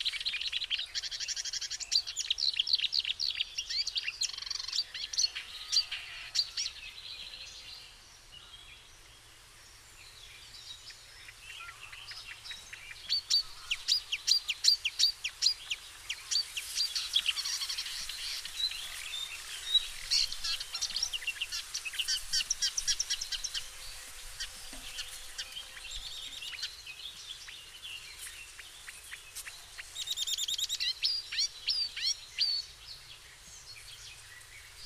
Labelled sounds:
Marsh Warbler (Acrocephalus palustris)
- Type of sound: song